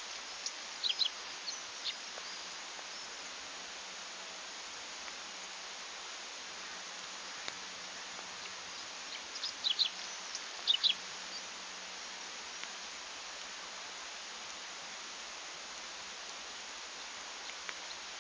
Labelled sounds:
Bluethroat (Luscinia svecica)
- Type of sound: song